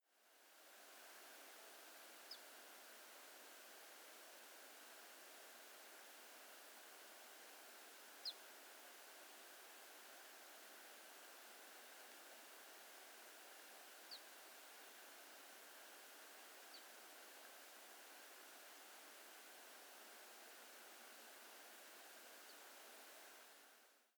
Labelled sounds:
Ortolan Bunting (Emberiza hortulana)
- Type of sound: call, flight call, nocturnal flight call, tew call
- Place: Tychy Hetmańska (near Tychy), Tychy, śląskie, Poland
- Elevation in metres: 260
- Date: 2020-08-07 01:32